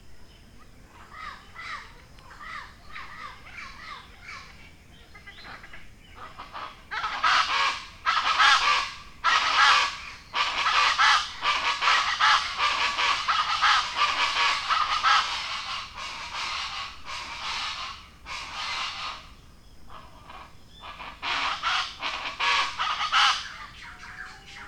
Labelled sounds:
Chaco Chachalaca (Ortalis canicollis)
- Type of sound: call
- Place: Pousada o Pantaneiro, Transpantaneira Hwy., Mato Grosso, Brazil
- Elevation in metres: 110
- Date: 2012-10-06 10:00
- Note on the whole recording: Quiemadas lagoon